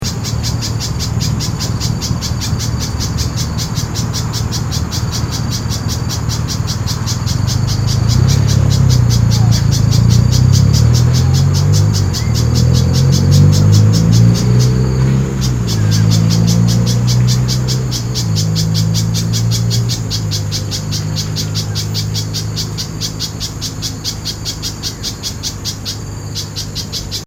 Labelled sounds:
Little Spiderhunter (Arachnothera longirostra)
- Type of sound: call
- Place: Dairy Farm Nature Park, Singapore
- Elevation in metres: 50
- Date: 2016-11-13 09:05